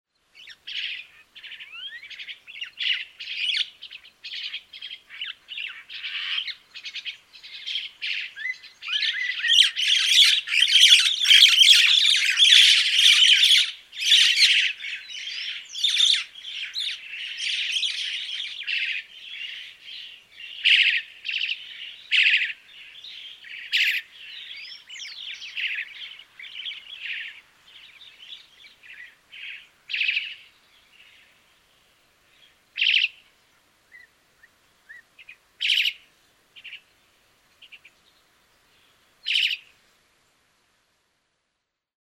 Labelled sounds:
Crested Myna (Acridotheres cristatellus)
- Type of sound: call, song
- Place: Mar de Cobos, provincia de Buenos Aires, Argentina
- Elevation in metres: 2
- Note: A flock